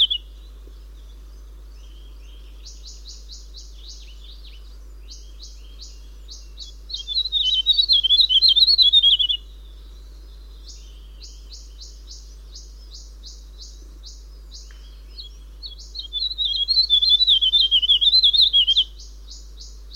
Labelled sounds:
Slaty-backed Flycatcher (Ficedula erithacus)
- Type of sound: song